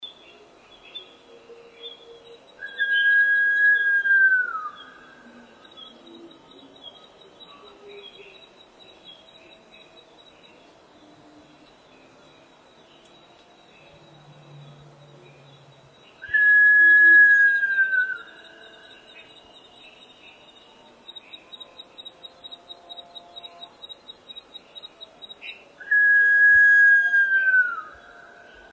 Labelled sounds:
Javan Frogmouth (Batrachostomus javensis)
- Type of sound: call
- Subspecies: javensis
- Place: Gunung Gede National Park, Java, Indonesia
- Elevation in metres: 1450
- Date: 2009-10-19 05:32
- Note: 2nd type of call